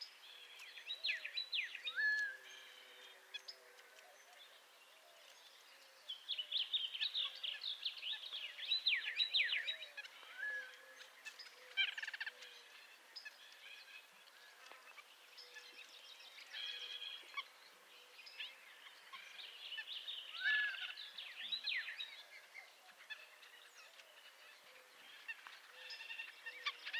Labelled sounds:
White-breasted Nuthatch (Sitta carolinensis)